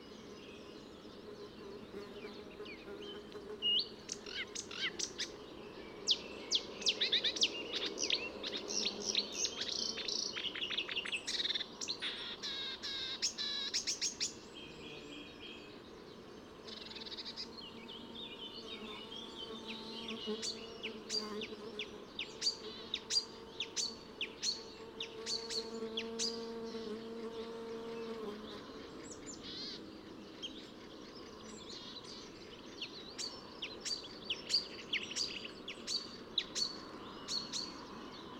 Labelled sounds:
Marsh Warbler (Acrocephalus palustris)
- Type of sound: song